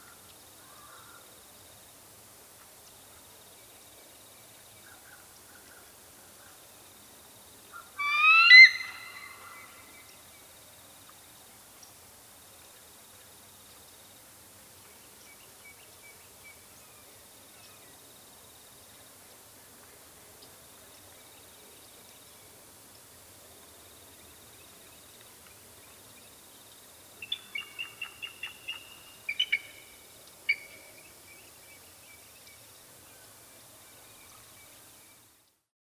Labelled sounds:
Bald Eagle (Haliaeetus leucocephalus)